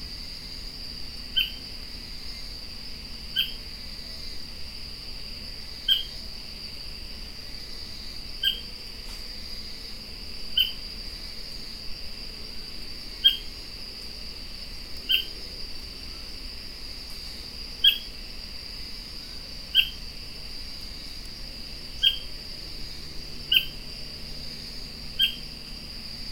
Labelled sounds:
Mouse-colored Tapaculo (Scytalopus speluncae)
- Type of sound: call